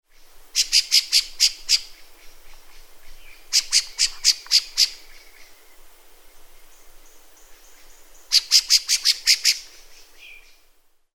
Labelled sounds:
Pale-breasted Thrush (Turdus leucomelas)
- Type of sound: song
- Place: Yacutinga Lodge, Andresito, Misiones, Argentina
- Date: 2005-08-14